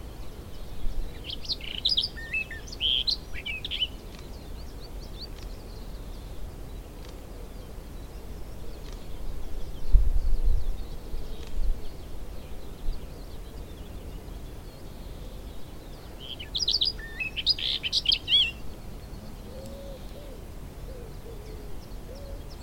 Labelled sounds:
Barred Warbler (Curruca nisoria)
- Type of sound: song